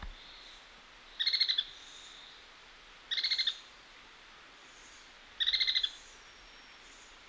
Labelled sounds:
Trilling Tapaculo (Scytalopus parvirostris)
- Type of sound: call
- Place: Siberia, Santa Cruz, Bolivia
- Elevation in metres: 2600
- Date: 2021-03-14 06:34